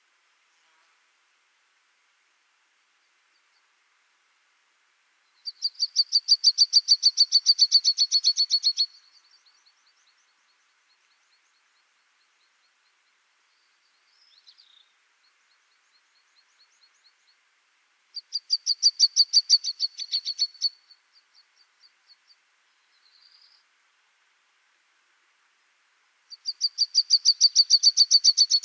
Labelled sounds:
Water Pipit (Anthus spinoletta)
- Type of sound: song